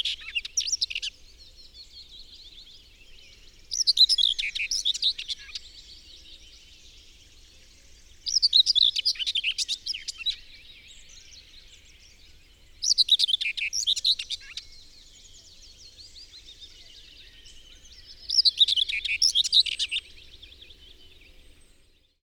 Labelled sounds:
Common Whitethroat (Curruca communis)
- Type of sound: song